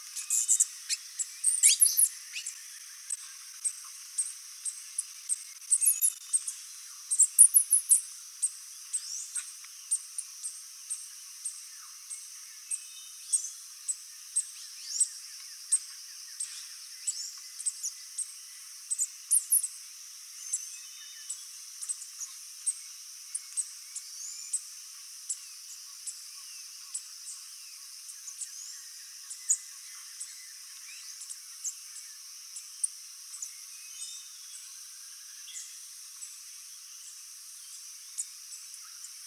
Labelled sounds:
Opal-crowned Tanager (Tangara callophrys)
- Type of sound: song